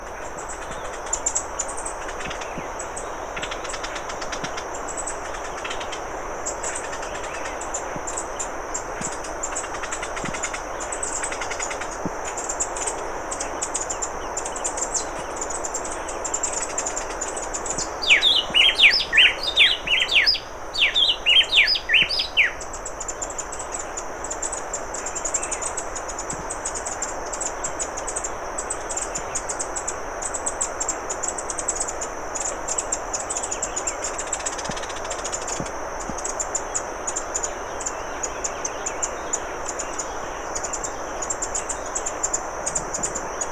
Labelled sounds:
Buff-breasted Wren (Cantorchilus leucotis)
- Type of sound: call
- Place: Tucupido Dam, Portuguesa 200 -, Venezuela
- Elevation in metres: 300
- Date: 1996-12-15 07:00